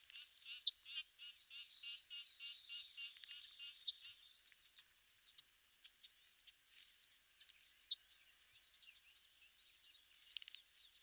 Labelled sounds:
Blue-black Grassquit (Volatinia jacarina)
- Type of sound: song
- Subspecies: splendens
- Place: La Odisea, Carmen, Campeche, Mexico
- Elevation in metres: 10
- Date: 2023-08-20 08:23